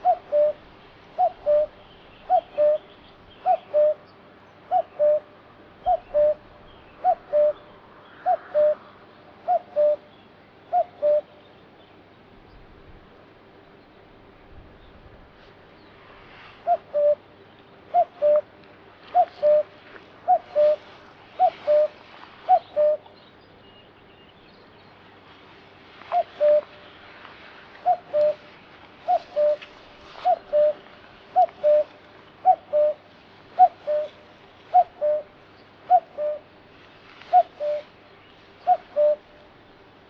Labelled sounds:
Common Cuckoo (Cuculus canorus)
- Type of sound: song